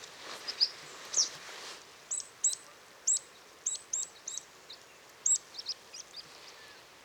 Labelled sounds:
Eastern Yellow Wagtail (Motacilla tschutschensis)
- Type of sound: flight call
- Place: Île-de-Sein, Finistère, Bretagne, France
- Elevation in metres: 0
- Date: 2019-10-12 09:00